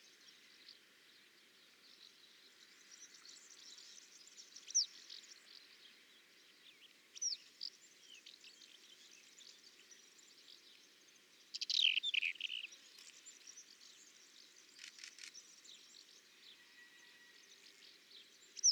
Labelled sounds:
Western Black-eared Wheatear (Oenanthe hispanica)